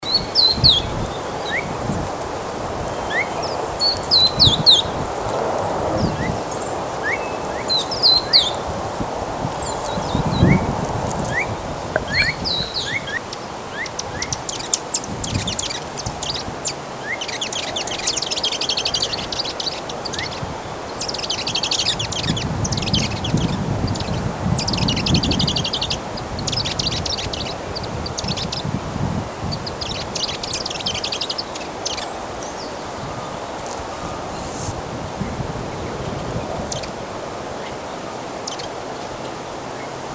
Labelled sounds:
Verdin (Auriparus flaviceps)
- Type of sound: call, song
- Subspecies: acaciarum
- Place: Sunset Park, Las Vegas, Nevada, United States
- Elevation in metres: 200
- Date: 2009-03-06
- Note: Two birds around a nest